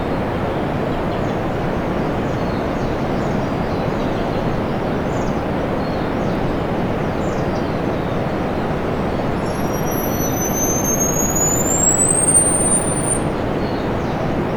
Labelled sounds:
Barred Fruiteater (Pipreola arcuata)
- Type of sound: song